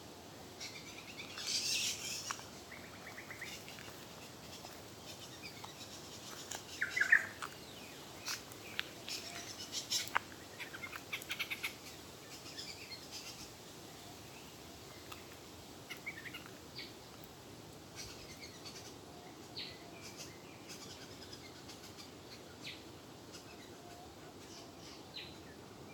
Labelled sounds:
Spangled Drongo (Dicrurus bracteatus)
- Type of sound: begging call, call
- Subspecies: baileyi
- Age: adult
- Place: Moth Block (Casuarina Coastal Reserve Land Care Group) (near Tiwi), Darwin Municipality, Northern Territory, Australia
- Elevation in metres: 10
- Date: 2022-01-28 07:58
- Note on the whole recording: begging calls of two fully-fledged immatures being fed by two parents; begging calls are the constant squeaky chattering; loud squeak at 0:01-0:02 is immature being fed by adult (musical vocalisations at 1:25 and 1:38, for example, are Arafura Shrikethrush; and, squeak at 2:10 is rubbing tree branches, not a bird)